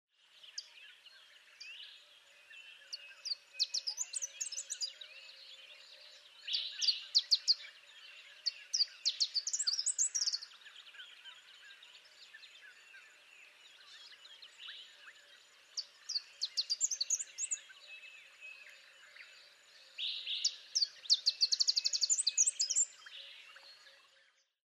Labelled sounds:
Purple-banded Sunbird (Cinnyris bifasciatus)
- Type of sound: song
- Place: Mkhuze Game Reserve, Kwazulu-Natal, South Africa
- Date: 2014-11-04 08:00